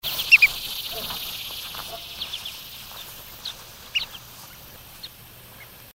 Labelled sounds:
Lesser Yellowlegs (Tringa flavipes)
- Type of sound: call, flight call
- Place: Rankin Bottoms, White Pine, Tennessee, United States
- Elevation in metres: 200
- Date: 2011-08-24
- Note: A lone bird flushed from mudbank